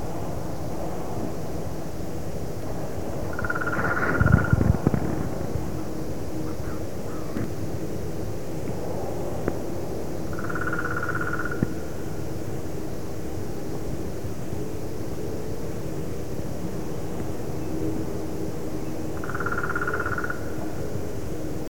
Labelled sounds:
Lesser Spotted Woodpecker (Dryobates minor)
- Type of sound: drumming